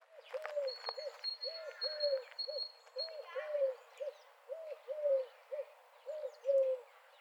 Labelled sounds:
Eurasian Collared Dove (Streptopelia decaocto)
- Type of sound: song
- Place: Bobingen / Schwettinger -in Bayern, Germany
- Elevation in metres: 516
- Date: 2021-02-20